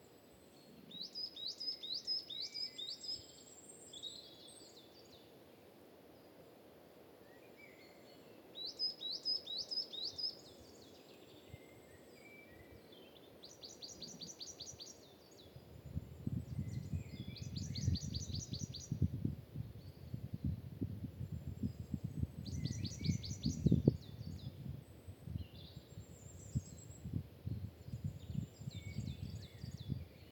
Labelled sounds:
Coal Tit (Periparus ater)